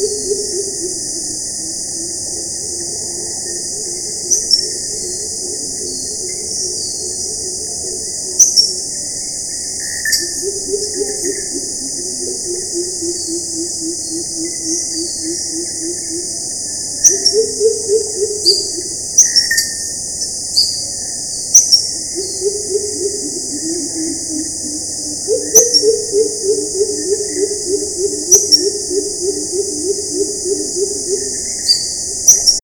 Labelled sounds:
Andaman Coucal (Centropus andamanensis)
- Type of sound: song
- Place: Manipur NP (aka Mt Harriet) gate, India
- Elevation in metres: 117
- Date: 2022-03-14 07:13